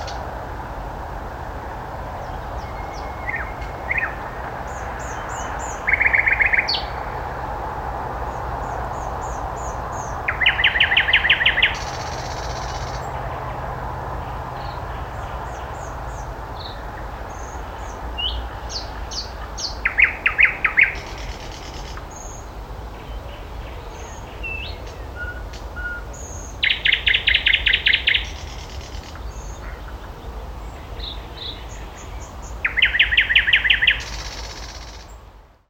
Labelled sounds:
Thrush Nightingale (Luscinia luscinia)
- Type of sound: song